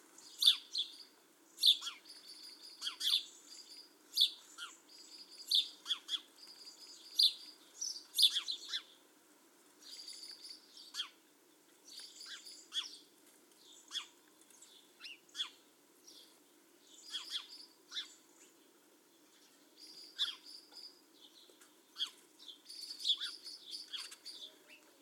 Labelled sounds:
House Sparrow (Passer domesticus)
- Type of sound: call
- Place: Hermeray, Yvelines, Île-de-France, France
- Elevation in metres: 130
- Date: 2021-02-14 10:00